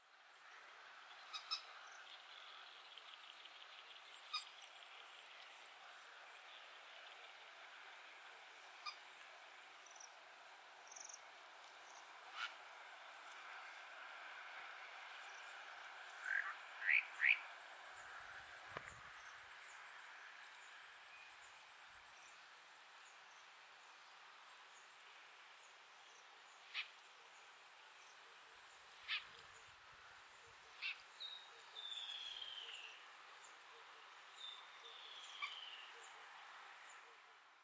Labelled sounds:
Common Moorhen (Gallinula chloropus)
- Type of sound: call
- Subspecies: meridionalis
- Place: Cotonou, Littoral, Benin
- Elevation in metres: 2
- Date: 2015-11-01 09:00
- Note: Single bird calling, adult or juvenile (both of which were present here)